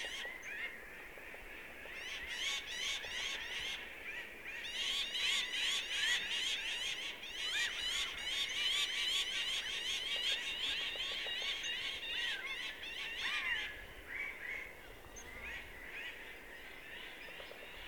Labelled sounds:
Pinyon Jay (Gymnorhinus cyanocephalus)
- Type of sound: call